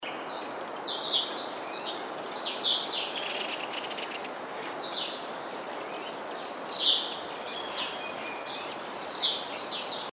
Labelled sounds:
Whiskered Yuhina (Yuhina flavicollis)
- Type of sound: call
- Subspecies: flavicollis
- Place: Wangdue Valley, Bhutan
- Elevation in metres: 1800
- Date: 2012-11-08 13:00
- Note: A large group moving through open forest next to the road with a group of Sibias